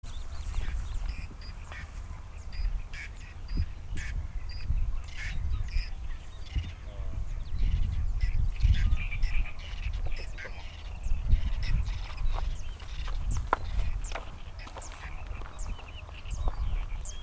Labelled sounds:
Whiskered Tern (Chlidonias hybrida)
- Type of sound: flight call
- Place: dehesa de abajo, puebla del río, sevilla, andalucía, Spain
- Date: 2014-06-01